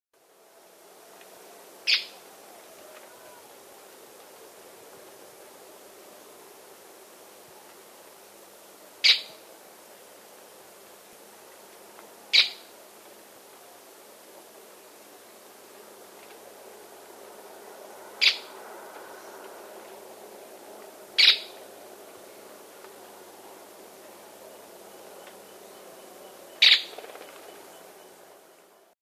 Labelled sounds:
Streak-capped Treehunter (Thripadectes virgaticeps)
- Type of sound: call
- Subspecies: virgaticeps
- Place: Carchi: Chilma Alto, Ecuador
- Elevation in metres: 2300
- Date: 2002-04-05 17:45